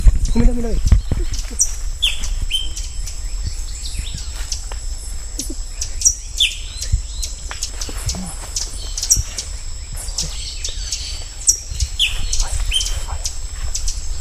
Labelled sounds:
Orange-throated Tanager (Wetmorethraupis sterrhopteron)
- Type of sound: call?
- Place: near Imazita, Amazonas, Peru
- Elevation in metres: 300
- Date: 2006-09-19 16:00
- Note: Wonderful! Also have a slightly lousy recording of what appears to be the bird's song: a longer more jumbled series. This call is mostly 3 parted, but also regularly 2 parted or even given as a single note